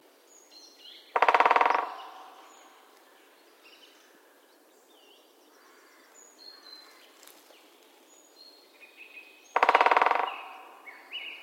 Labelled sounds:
Great Spotted Woodpecker (Dendrocopos major)
- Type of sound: drumming
- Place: Chevroux, Broye-Vully, Vaud, Switzerland
- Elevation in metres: 440
- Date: 2017-02-26 09:00